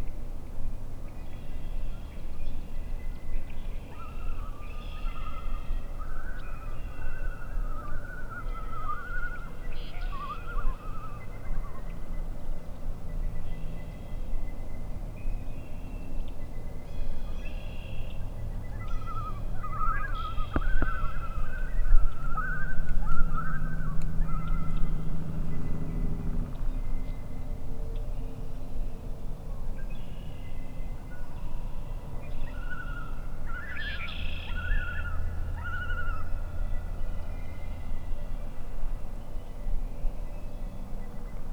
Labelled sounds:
Common Loon (Gavia immer)